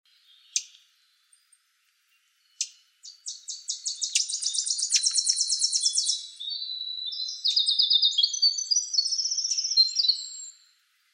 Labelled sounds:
Lincoln's Sparrow (Melospiza lincolnii)
- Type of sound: call
- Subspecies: lincolnii
- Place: Beaver Lake Recreation Site, Liard Highway Km 10, British Columbia, Canada
- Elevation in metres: 550
- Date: 2014-06-15 06:09